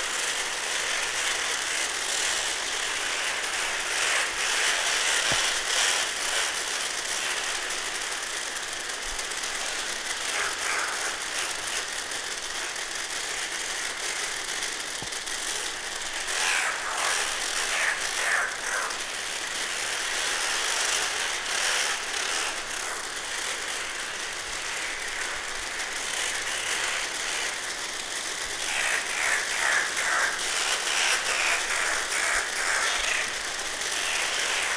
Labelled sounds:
Oilbird (Steatornis caripensis)